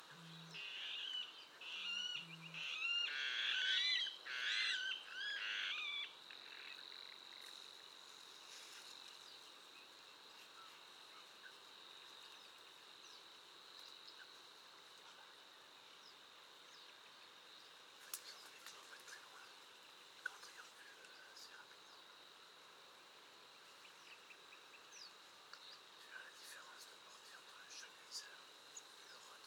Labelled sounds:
Water Rail (Rallus aquaticus)
- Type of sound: call
- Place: Observatoire de la Réserve Naturelle de l'Estuaire de la Seine (near Gonfreville-l'Orcher), Seine-Maritime, Normandie, France
- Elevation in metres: 10
- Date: 2022-04-25 21:30